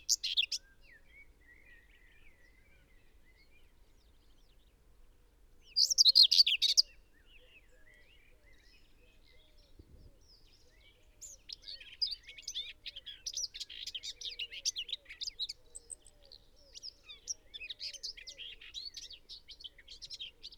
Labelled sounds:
Common Whitethroat (Curruca communis)
- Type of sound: song